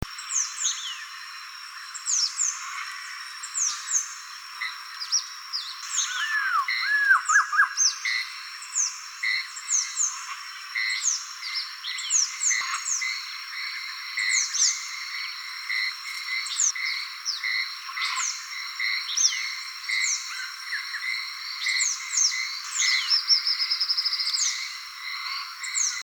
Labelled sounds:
Blackish Pewee (Contopus nigrescens)
- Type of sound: song
- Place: Parauapebas, Para, Brazil
- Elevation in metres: 240
- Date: 2012-02-04 08:00